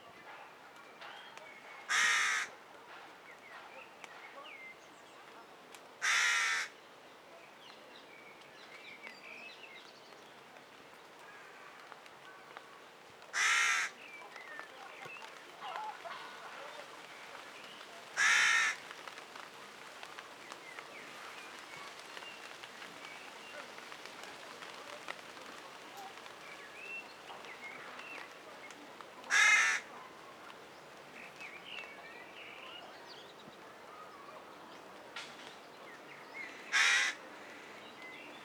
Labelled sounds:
Carrion Crow (Corvus corone)
- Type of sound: begging call